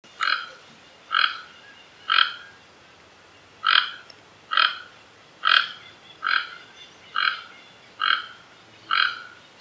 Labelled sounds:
Toco Toucan (Ramphastos toco)
- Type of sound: song
- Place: Santa Rita do Novo Destino, Goiás, Chácara Jayrson, Brazil
- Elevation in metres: 500
- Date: 2018-11-15 10:15